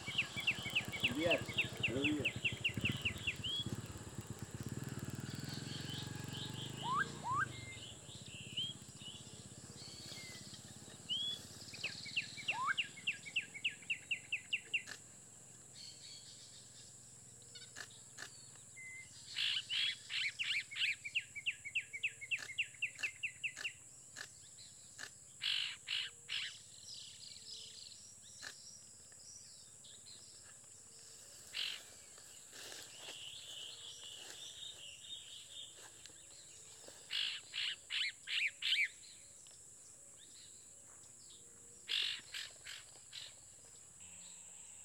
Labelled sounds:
Black-capped Donacobius (Donacobius atricapilla)